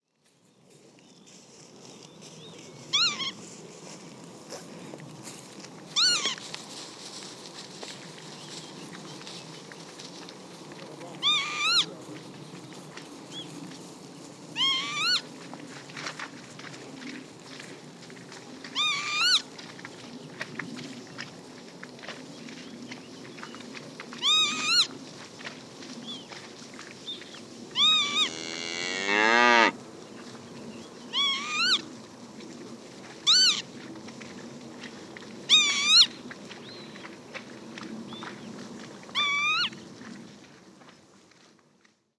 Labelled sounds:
Northern Lapwing (Vanellus vanellus)
- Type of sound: call
- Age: adult
- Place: Daviaud im023, France
- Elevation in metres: 0
- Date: 2023-04-25 8:23
- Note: With humans ans cows